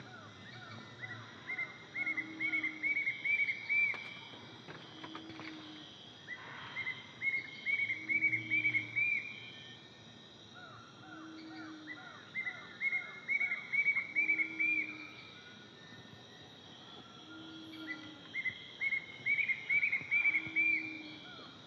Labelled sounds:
Bright-rumped Attila (Attila spadiceus)
- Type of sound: dawn song
- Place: Nueva Esperanza, Federico Roman, Pando Department, Bolivia
- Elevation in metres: 140
- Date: 2021-08-22 06:35